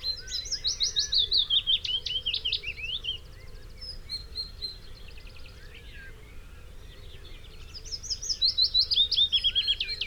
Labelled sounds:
Willow Warbler (Phylloscopus trochilus)
- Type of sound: song